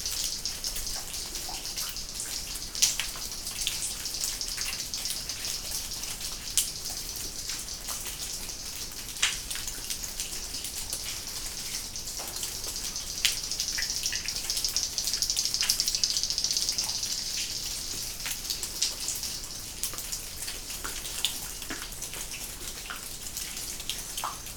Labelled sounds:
White-rumped Swiftlet (Aerodramus spodiopygius)
- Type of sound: echolocation clicks